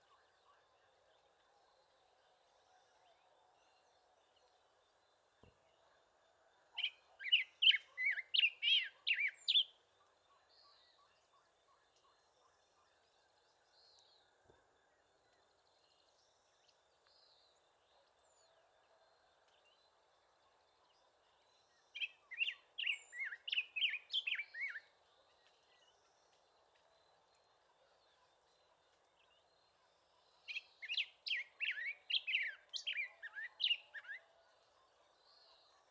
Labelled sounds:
Black-headed Grosbeak (Pheucticus melanocephalus)
- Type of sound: song